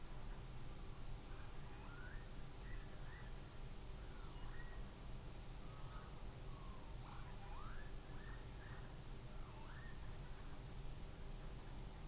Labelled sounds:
Northern Lapwing (Vanellus vanellus)
- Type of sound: call, flight call, song
- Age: adult
- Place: Ryedale District (near Helperthorpe), North Yorkshire, England, United Kingdom
- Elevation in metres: 70
- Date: 2020-04-28 23:25
- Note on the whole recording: Lapwing call ... xlr mics in a SASS on tripod to Zoom H5 ... not filtered ... background noise ... taken from extended recording